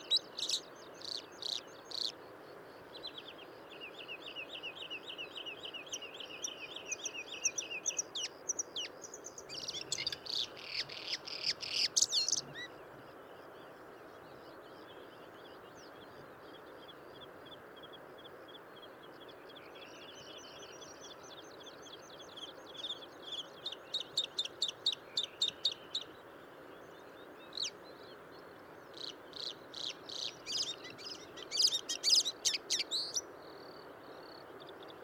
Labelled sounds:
Bluethroat (Luscinia svecica)
- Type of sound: song